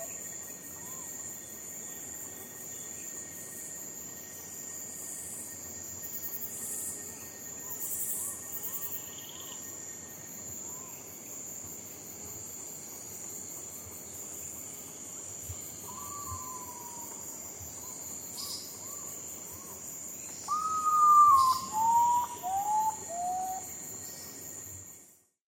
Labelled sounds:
Common Potoo (Nyctibius griseus)